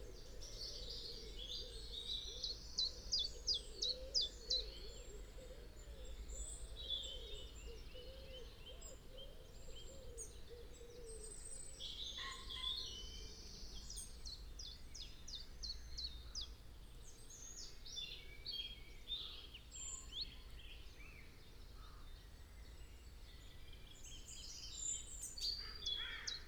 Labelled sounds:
Common Chiffchaff (Phylloscopus collybita)
- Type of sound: song
- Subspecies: collybita
- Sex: male
- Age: adult
- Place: Ryedale District (near West Lutton), North Yorkshire, England, United Kingdom
- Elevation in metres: 100
- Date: 2022-04-15 07:52